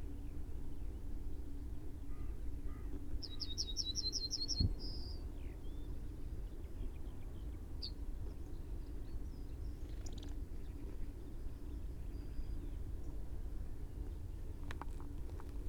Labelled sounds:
Yellowhammer (Emberiza citrinella)
- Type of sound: song